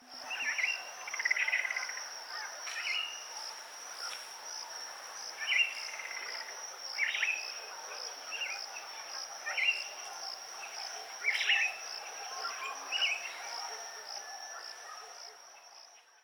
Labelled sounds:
Purple Starling (Lamprotornis purpureus)
- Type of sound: call
- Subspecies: purpureus
- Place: Nema Ba, Fatick, Senegal
- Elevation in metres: 10
- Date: 2019-12-26 08:30
- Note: Contact calls by a few birds in canopy